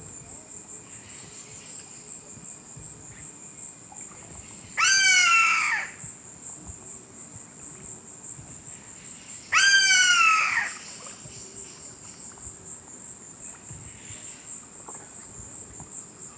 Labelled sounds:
Black Caracara (Daptrius ater)
- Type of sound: call